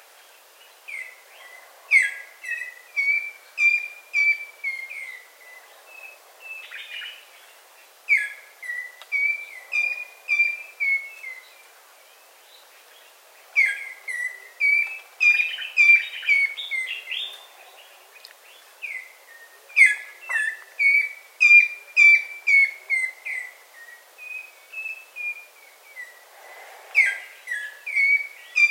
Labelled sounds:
Blue-breasted Kingfisher (Halcyon malimbica)
- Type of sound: song
- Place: Coagri, Quinhámel, Biombo, Guinea-Bissau
- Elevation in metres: 10
- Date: 2019-03-19 09:00